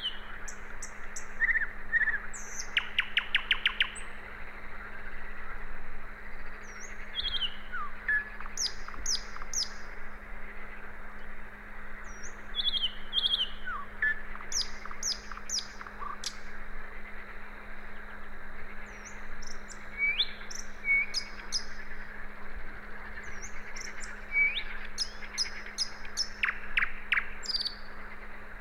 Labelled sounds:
Thrush Nightingale (Luscinia luscinia)
- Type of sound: song